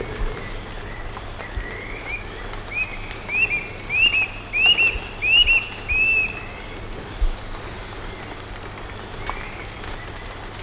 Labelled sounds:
Bright-rumped Attila (Attila spadiceus)
- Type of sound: song
- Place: Bilsa Research Station, Ecuador
- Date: 2002-09-09 06:15
- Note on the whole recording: Perch height 35 m. Distance to mike: 50 m. single bird singing. Habitat: Evergreen foothill forest. Ref: EC05A448